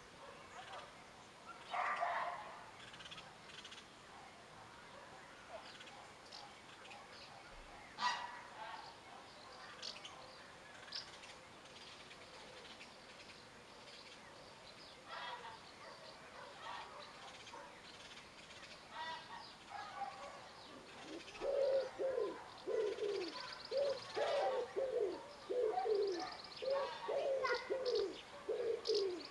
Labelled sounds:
Common Wood Pigeon (Columba palumbus)